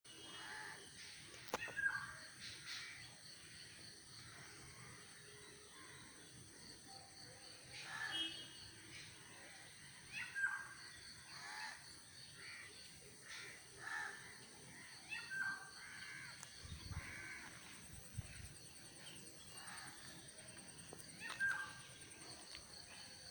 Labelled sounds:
Black-hooded Oriole (Oriolus xanthornus)
- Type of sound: call
- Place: Kochi, Ernakulam, Kerala, India
- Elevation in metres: 0
- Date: 2017-12-13 06:30